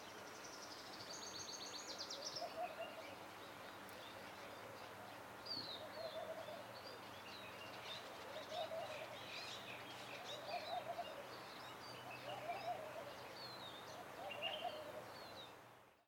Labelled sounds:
Eurasian Siskin (Spinus spinus)